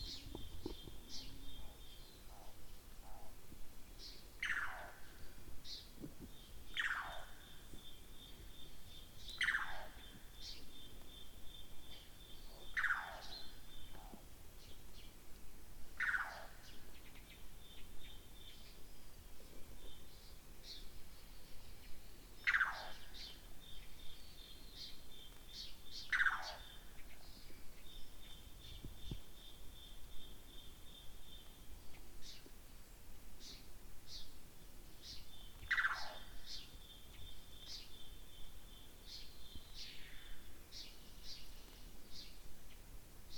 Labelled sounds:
Rwenzori Turaco (Gallirex johnstoni)
- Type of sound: call